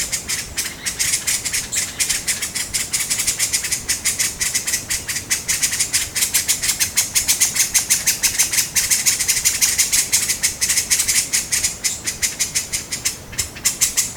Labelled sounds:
Red-crowned Ant Tanager (Habia rubica)